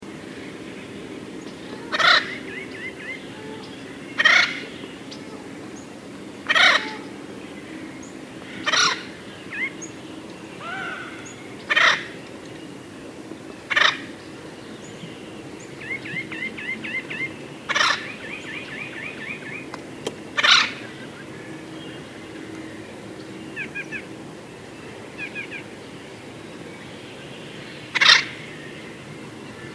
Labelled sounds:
Acorn Woodpecker (Melanerpes formicivorus)
- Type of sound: call
- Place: Michigan Bar Road, Sacramento County, California, United States
- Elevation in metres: 100
- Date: 2015-02-17 07:48